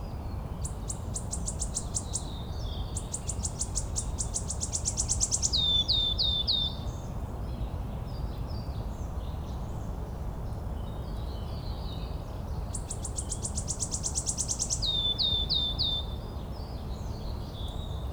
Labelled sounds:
Wood Warbler (Phylloscopus sibilatrix)
- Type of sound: song